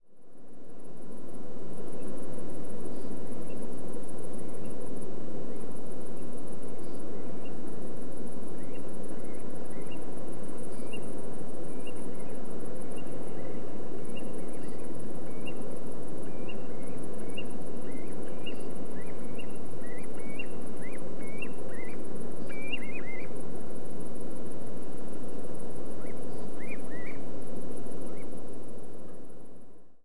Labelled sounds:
Common Ringed Plover (Charadrius hiaticula)
- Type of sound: nocturnal flight call
- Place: Landsort, Nynäshamn Municipality, Stockholms län, Sweden
- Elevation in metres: 10
- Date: 2023-08-15 23:00